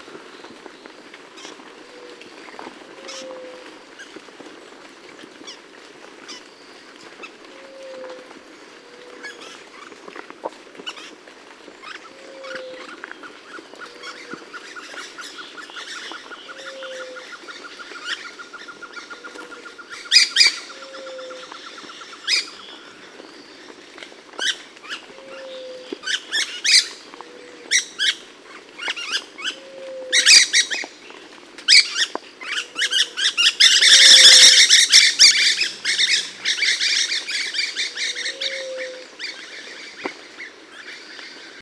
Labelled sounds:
Santarem Parakeet (Pyrrhura amazonum)